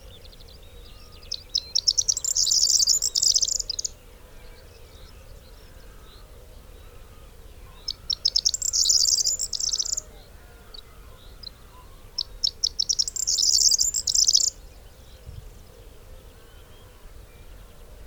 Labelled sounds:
Corn Bunting (Emberiza calandra)
- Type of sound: song